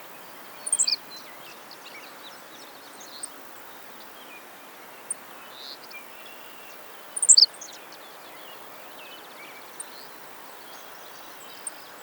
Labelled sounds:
Henslow's Sparrow (Centronyx henslowii)